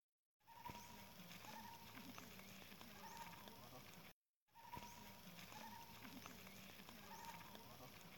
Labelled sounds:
Lineated Barbet (Psilopogon lineatus)
- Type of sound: song
- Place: ตำบล ป่าอ้อดอนไชย, Mueang Chiang Rai, Chiang Rai, Thailand
- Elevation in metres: 400
- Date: 2018-10-08 11:30
- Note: The recording was edited. I shorten then interval between vocalizations